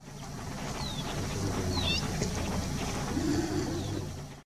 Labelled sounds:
Least Grebe (Tachybaptus dominicus)
- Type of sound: call
- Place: Alrededores Paso Centurión, Cerro Largo, Uruguay
- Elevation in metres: 70
- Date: 2021-03-13 07:00